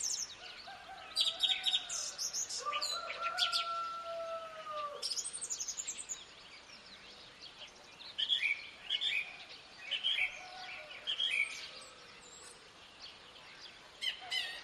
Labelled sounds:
Song Thrush (Turdus philomelos)
- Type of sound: song